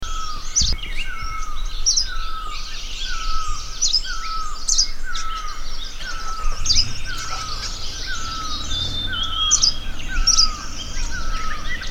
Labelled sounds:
Hume's Leaf Warbler (Phylloscopus humei)
- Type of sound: call
- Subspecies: mandellii
- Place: Eaglenest Wildlife Sanctuary, Arunachal Pradesh, India
- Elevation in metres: 1900
- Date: 2012-04-26 15:40
- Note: Natural calls. Seen well, and ID confirmed when heard singing in response to playback (but only briefly and not recorded)